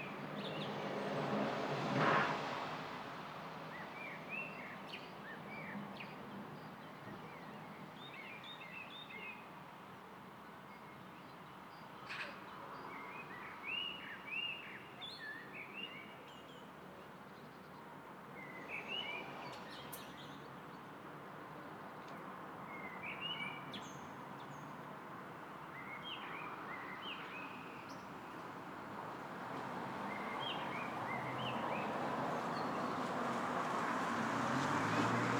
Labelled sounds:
Common Blackbird (Turdus merula)
- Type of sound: song